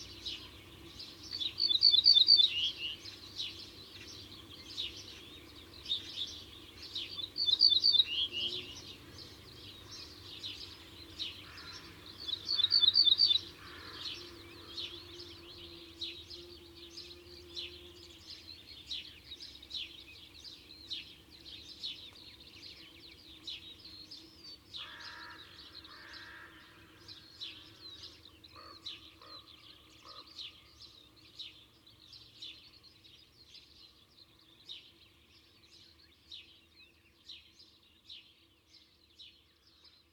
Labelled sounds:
Ortolan Bunting (Emberiza hortulana)
- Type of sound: song